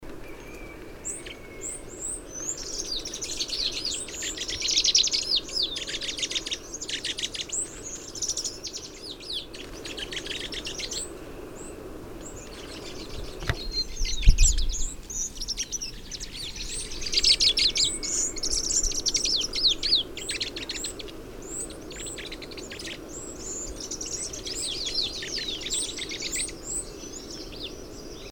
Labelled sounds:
Black-spectacled Brushfinch (Atlapetes melanopsis)
- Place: Chucho Acha, Peru
- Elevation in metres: 3050
- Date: 2007-05-28